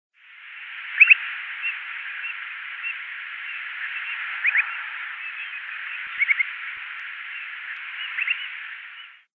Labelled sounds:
Upland Sandpiper (Bartramia longicauda)
- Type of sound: call
- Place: Estancia S. Juan Poriahu, Corrientes -27.42, -57.11, Argentina
- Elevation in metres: 70
- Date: 2002-11-26